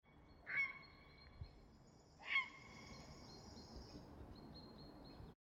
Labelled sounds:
Grey Heron (Ardea cinerea)
- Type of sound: call
- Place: Gmina Pszczyna (near Pszczyna), pszczyński, śląskie, Poland
- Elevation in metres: 240
- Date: 2016-07-22 07:30